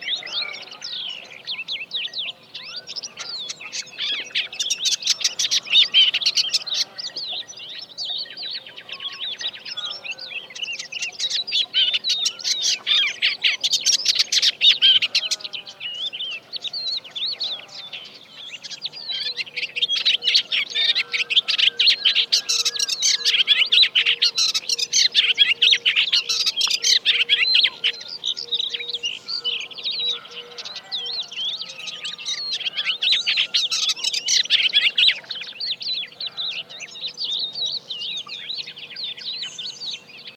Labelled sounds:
Eastern Olivaceous Warbler (Iduna pallida)
- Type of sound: song